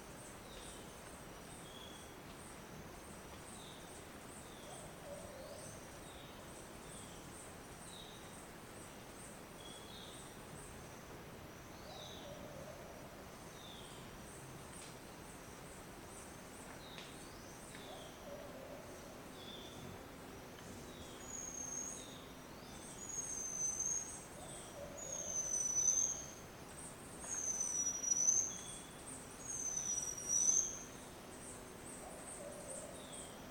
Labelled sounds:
Andean Laniisoma (Laniisoma buckleyi)